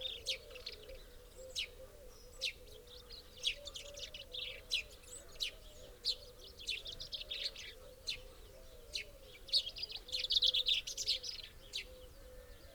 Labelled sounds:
Common Chaffinch (Fringilla coelebs)
- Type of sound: subsong